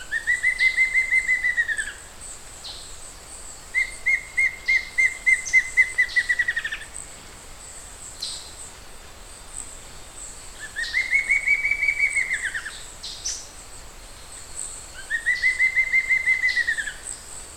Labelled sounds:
Spot-breasted Antvireo (Dysithamnus stictothorax)